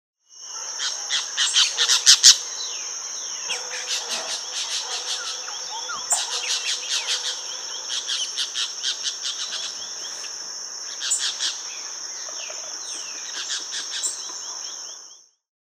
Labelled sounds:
Orange-chinned Parakeet (Brotogeris jugularis)
- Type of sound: call
- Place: Reserva Natural la Lucia, Vereda la Montaña, el Totumo, Ibagué, Tolima, Colombia
- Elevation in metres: 1300
- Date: 2017-07-13 09:33